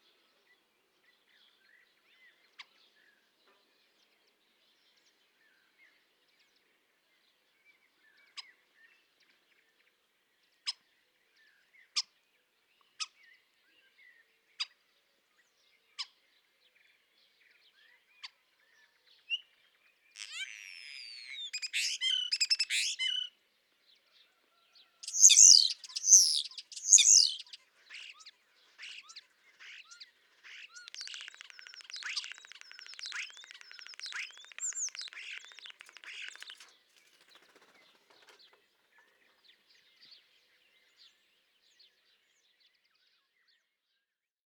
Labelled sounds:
Common Starling (Sturnus vulgaris)
- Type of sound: song